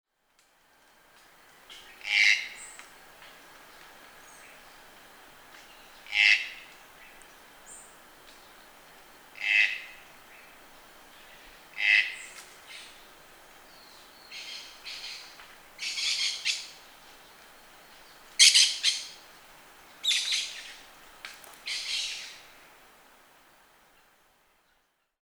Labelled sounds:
Green-billed Toucan (Ramphastos dicolorus)
- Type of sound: canto
- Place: Trilha dos 3 Picos - Início, Brazil
- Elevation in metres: 1080
- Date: 2019-06-16 07:10